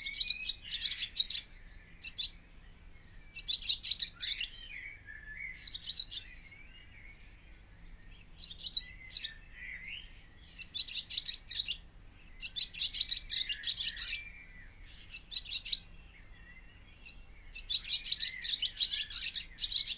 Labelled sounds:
Barn Swallow (Hirundo rustica)
- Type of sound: song